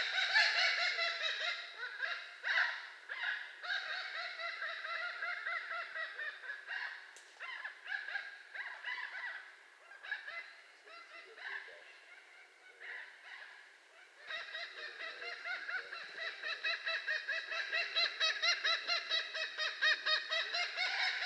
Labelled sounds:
Thick-billed Parrot (Rhynchopsitta pachyrhyncha)
- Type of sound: call